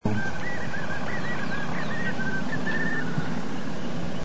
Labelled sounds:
White-eared Puffbird (Nystalus chacuru)
- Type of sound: song
- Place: Cipo, above marsh, Brazil